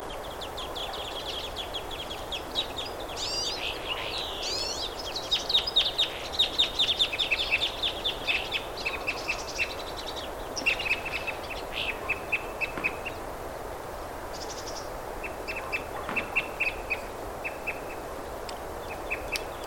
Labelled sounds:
Red Crossbill (Loxia curvirostra)
- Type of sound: call
- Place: Lassen Volcanic National Park, Devastated Area parking lot, Shasta County, CA, United States
- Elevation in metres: 1960
- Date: 2012-10-21
- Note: Type 2 red crossbills